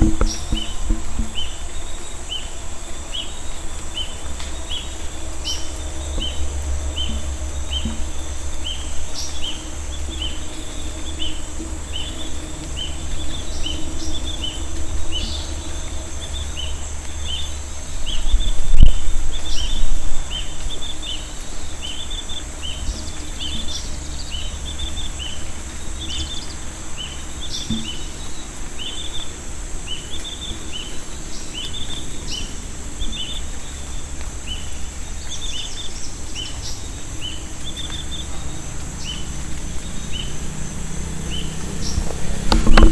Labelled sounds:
Rufous-tailed Jacamar (Galbula ruficauda)
- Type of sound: song